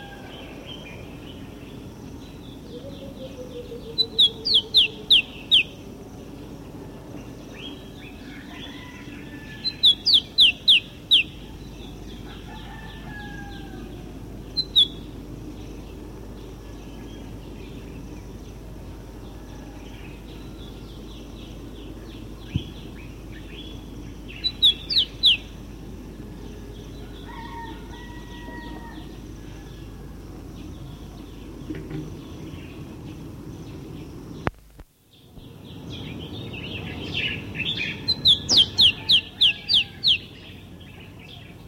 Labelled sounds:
Splendid Sunbird (Cinnyris coccinigastrus)
- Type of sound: song